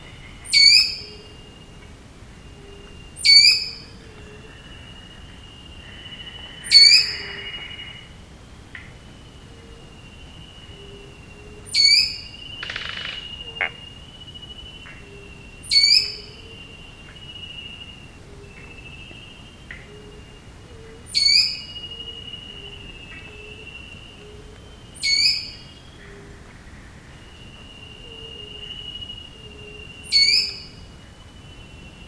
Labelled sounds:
Santa Marta Antpitta (Grallaria bangsi)
- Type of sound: call
- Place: San Lorenzo road, Santa Marta mountains, Magdalena, Colombia
- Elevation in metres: 2200
- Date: 2016-04-04 07:00